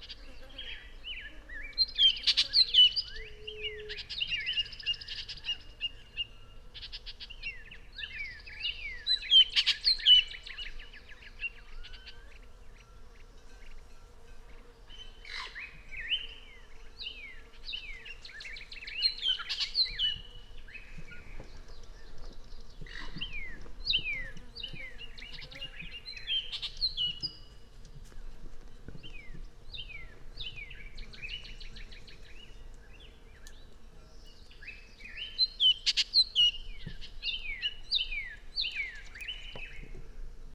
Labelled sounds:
Streak-backed Oriole (Icterus pustulatus)